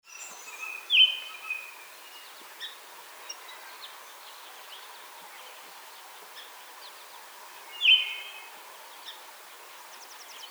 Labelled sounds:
Baltimore Oriole (Icterus galbula)
- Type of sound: call
- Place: George Montgomery Sanctuary, Brome-Missisquoi, Québec, Canada
- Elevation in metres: 70
- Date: 2017-05-27 17:58